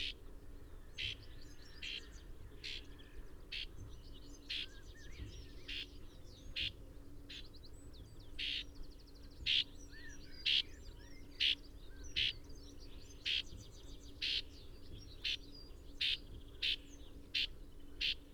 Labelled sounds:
Common Whitethroat (Curruca communis)
- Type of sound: call